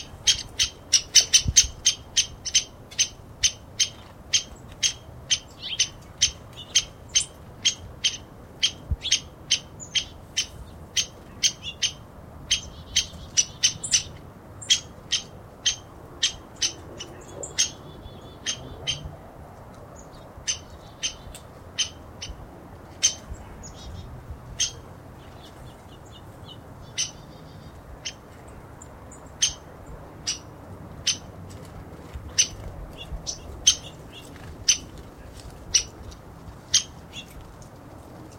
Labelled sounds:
Downy Woodpecker (Dryobates pubescens)
- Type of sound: alarm call